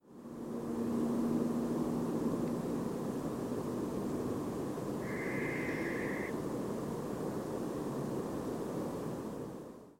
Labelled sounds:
Western Barn Owl (Tyto alba)
- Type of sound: flight call
- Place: Chesterton, Cambridge, United Kingdom
- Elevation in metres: 10
- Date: 2018-09-02 02:18